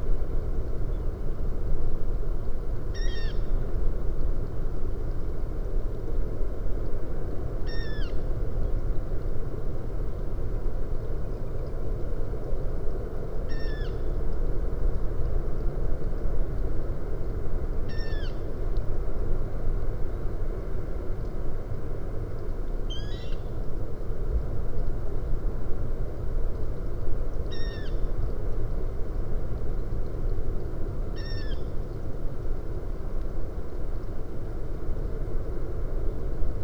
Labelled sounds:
Water Rail (Rallus aquaticus)
- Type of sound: call